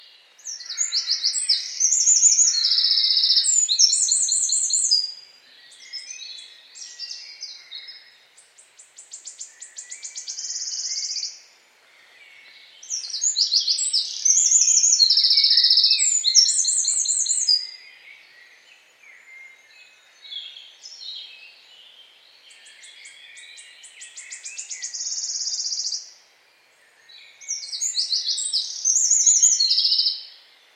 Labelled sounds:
Eurasian Wren (Troglodytes troglodytes)
- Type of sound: song
- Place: Miesbach (near Schliersee), Oberbayern, Bayern, Germany
- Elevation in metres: 900
- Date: 2019-05-31 05:30